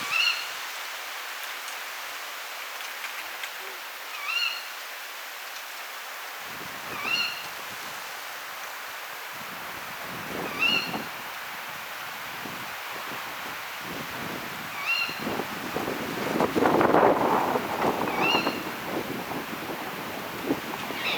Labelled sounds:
Tawny Owl (Strix aluco)
- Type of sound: call